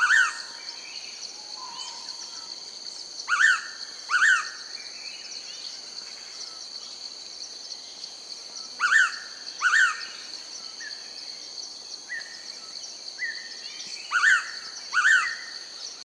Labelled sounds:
Blue-winged Pitta (Pitta moluccensis)
- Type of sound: song